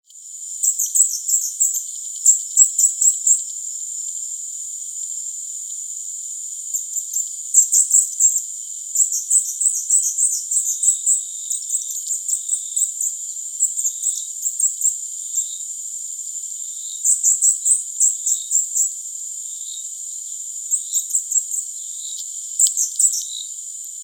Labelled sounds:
Charming Hummingbird (Polyerata decora)
- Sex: male
- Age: adult
- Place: Esquipulas, Quepos. Puntarenas, Costa Rica
- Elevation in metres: 260
- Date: 2023-05-30 13:30